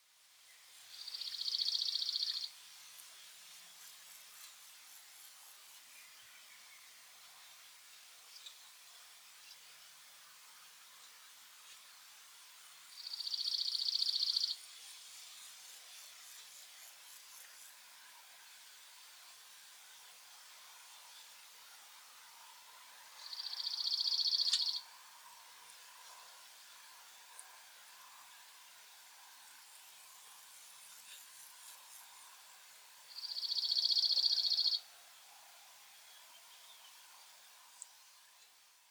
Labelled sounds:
Cirl Bunting (Emberiza cirlus)
- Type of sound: song
- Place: Villard, Collonges, Ain, France
- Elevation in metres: 420
- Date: 2014-07-12 17:00
- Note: Singing from top of an apple tree; editing: noise removal, high/low-pass filter